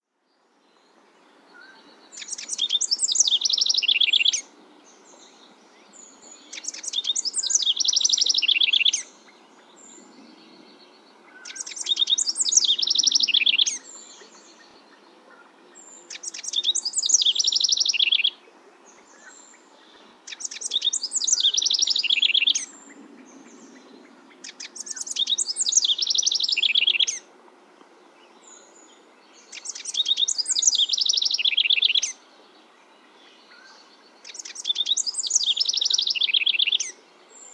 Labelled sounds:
House Wren (Troglodytes aedon)
- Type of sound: song
- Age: adult
- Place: Atascadero, Cerro Alto Campground, San Luis Obispo County, California, United States
- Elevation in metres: 300
- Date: 2020-05-14 5:55